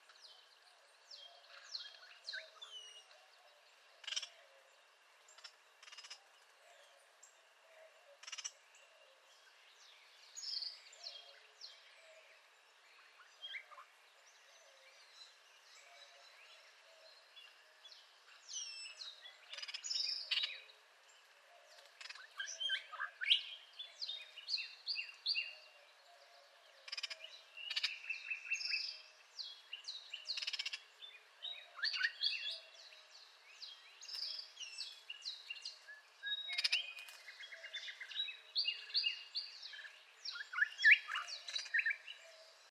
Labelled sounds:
Curve-billed Thrasher (Toxostoma curvirostre)
- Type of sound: song